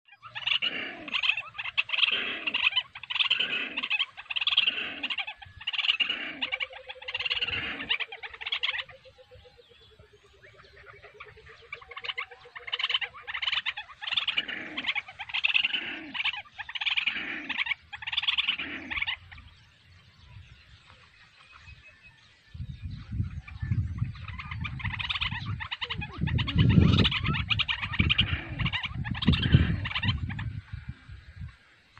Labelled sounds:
Black Crake (Zapornia flavirostra)
- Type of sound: song
- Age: adult
- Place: Mandegee farm, oloitoktok, Kenya
- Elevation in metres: 1500
- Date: 2020-11-11 9:04
- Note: 3birds in reeds vocalising naturally after play-back